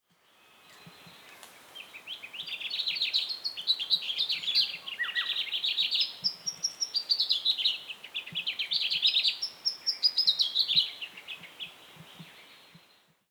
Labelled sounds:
Two-banded Warbler (Myiothlypis bivittata)
- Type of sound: song
- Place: Florida, Santa Cruz, Bolivia
- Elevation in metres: 1100
- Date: 2015-08-28 08:30